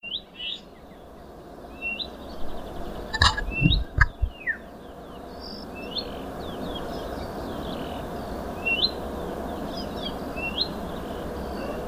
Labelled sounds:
Common Redstart (Phoenicurus phoenicurus)
- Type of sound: call
- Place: Gmina Klembów (near Rasztów), wołomiński, mazowieckie, Poland
- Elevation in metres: 100
- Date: 2019-07-11 06:30